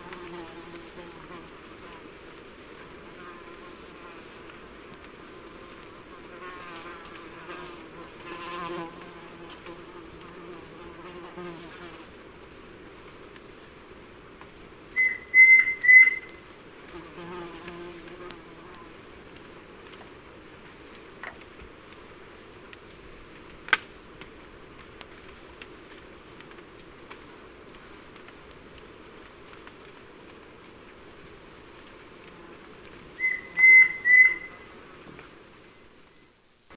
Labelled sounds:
Yellow-breasted Antpitta (Grallaria flavotincta)
- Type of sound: song